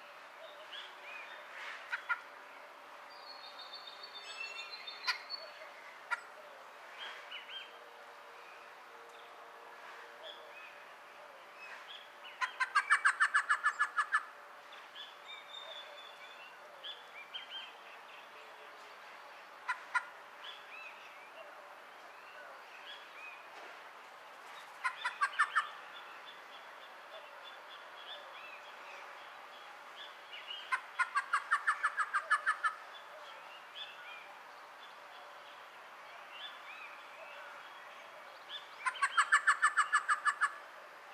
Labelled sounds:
Clay-colored Thrush (Turdus grayi)
- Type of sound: call